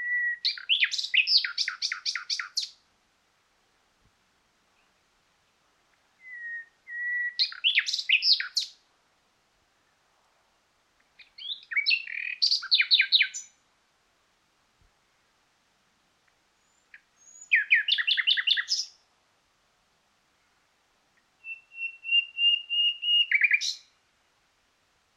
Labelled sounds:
Common Nightingale (Luscinia megarhynchos)
- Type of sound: song